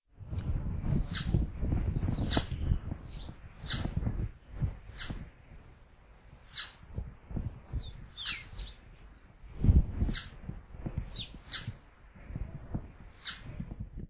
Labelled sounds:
Black-and-cinnamon Fantail (Rhipidura nigrocinnamomea)
- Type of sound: call
- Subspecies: nigrocinnamomea
- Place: Mount Apo, Davao City, Davao del Sur, Davao Region, Philippines
- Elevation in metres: 1500
- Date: 2014-03-04 11:30